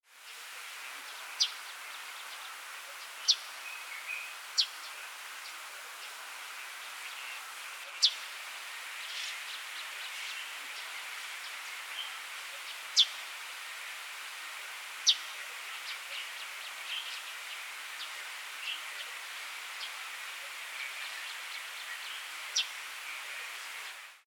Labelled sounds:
Rwenzori Double-collared Sunbird (Cinnyris stuhlmanni)
- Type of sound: call
- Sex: male
- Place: Mgahinga National Park, Kisoro, Uganda
- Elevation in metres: 2400
- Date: 2015-02-25 06:39
- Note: One individual calling from the top of a tree. Habitat: primary montane forest